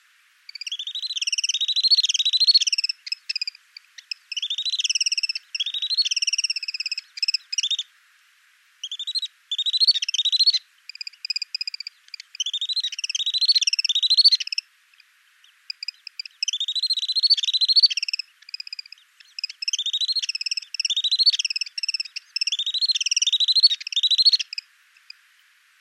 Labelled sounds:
Mouse-colored Thistletail (Asthenes griseomurina)
- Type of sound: song
- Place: Parque Nacional Podocarpus - Sector Cajanuma (Loja), Ecuador
- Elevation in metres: 3000
- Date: 2015-07-15 10:00